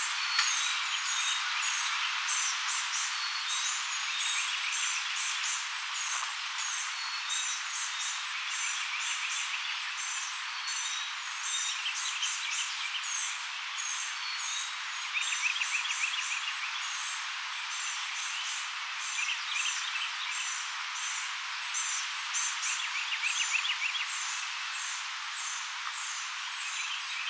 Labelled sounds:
Blue-grey Gnatcatcher (Polioptila caerulea)
- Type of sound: song